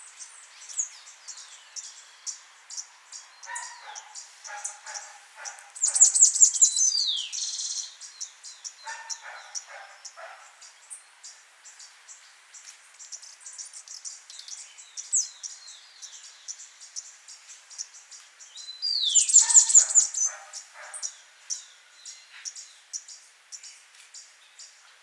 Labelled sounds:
Rusty Flowerpiercer (Diglossa sittoides)
- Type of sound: song